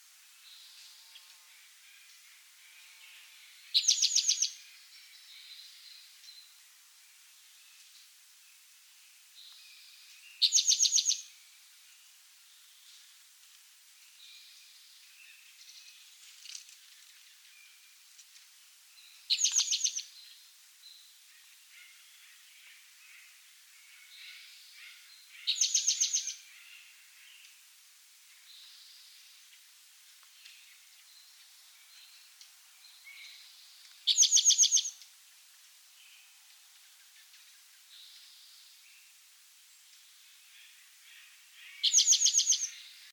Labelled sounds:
Spotted Towhee (Pipilo maculatus)
- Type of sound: song